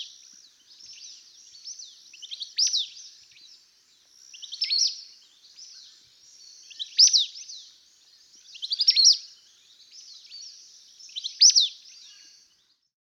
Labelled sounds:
Southern Scrub Flycatcher (Sublegatus modestus)